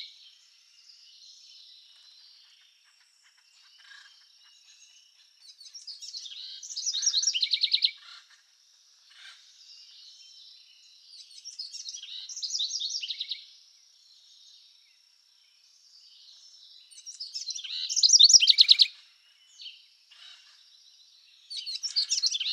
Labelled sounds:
House Wren (Troglodytes aedon)
- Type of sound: song